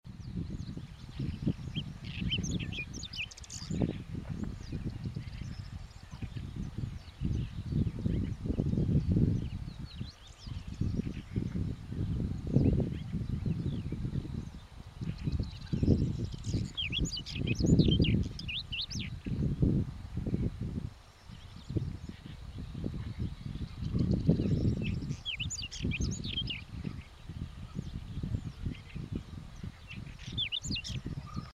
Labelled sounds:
Whinchat (Saxicola rubetra)
- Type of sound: song
- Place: Toky, Pidvolochys'kyi district, Ternopil's'ka oblast, Ukraine
- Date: 2021-05-02 19:07